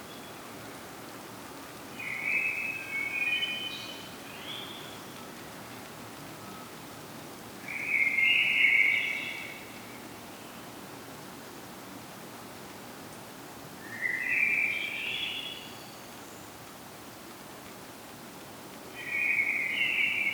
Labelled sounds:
Common Blackbird (Turdus merula)
- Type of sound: song